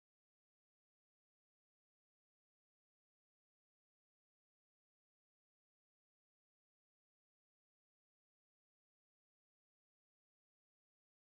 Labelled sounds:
Mourning Wheatear (Oenanthe lugens)
- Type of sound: song